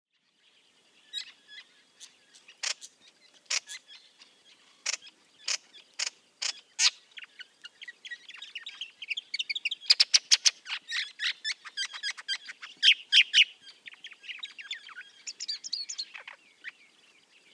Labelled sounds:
Masked Woodswallow (Artamus personatus)
- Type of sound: imitation, song
- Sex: male
- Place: White Cliffs, Central Darling Shire Council, New South Wales, Australia
- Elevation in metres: 160
- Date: 2020-08-24 08:30